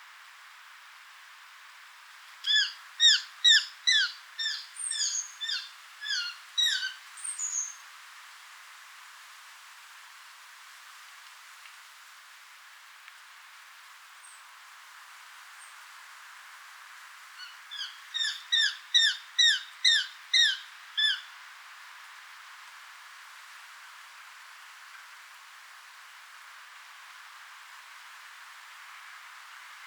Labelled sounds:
Eurasian Jay (Garrulus glandarius)